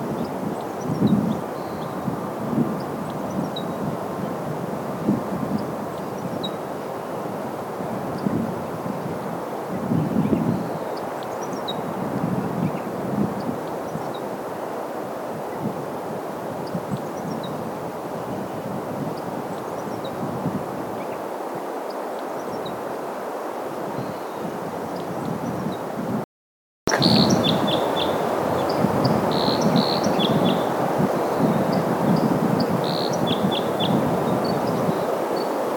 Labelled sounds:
Red Crossbill (Loxia curvirostra)
- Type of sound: song